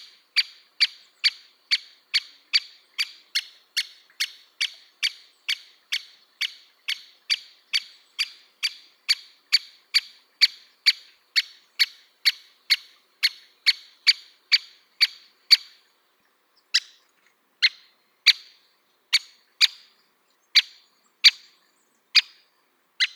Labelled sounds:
Great Spotted Woodpecker (Dendrocopos major)
- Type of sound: call